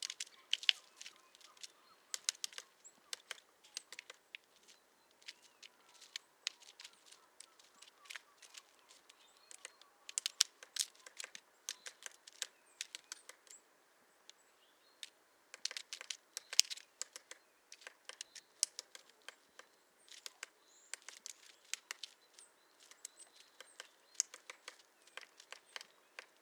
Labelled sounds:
Great Spotted Woodpecker (Dendrocopos major)
- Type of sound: pecking